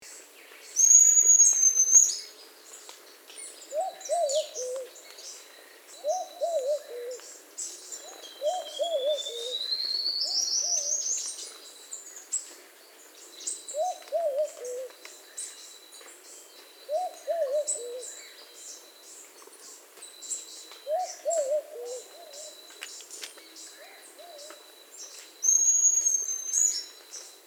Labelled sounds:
Hazel-fronted Pygmy Tyrant (Pseudotriccus simplex)
- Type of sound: song
- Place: Abra Maruncunca, Puno, Peru
- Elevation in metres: 2050
- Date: 2009-11-09 08:30
- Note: some background dripping noise